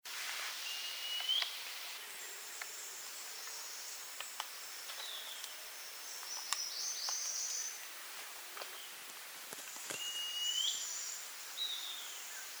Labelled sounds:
Loja Tyrannulet (Zimmerius flavidifrons)
- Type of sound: call
- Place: Campo Verde, Tumbes, Peru
- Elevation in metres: 750
- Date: 2009-06-15 11:00
- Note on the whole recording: Natural daytime calls from an unseen bird in canopy of semi-humid tropical forest